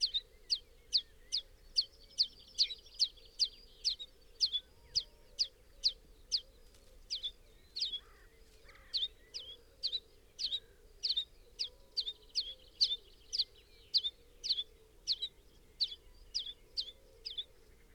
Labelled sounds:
Common Linnet (Linaria cannabina)
- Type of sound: call